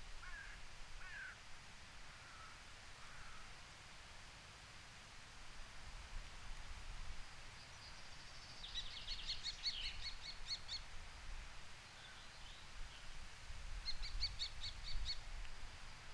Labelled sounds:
Common Kestrel (Falco tinnunculus)